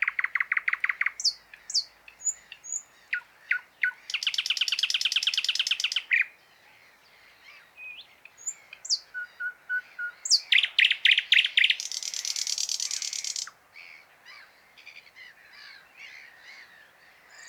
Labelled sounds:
Thrush Nightingale (Luscinia luscinia)
- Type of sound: song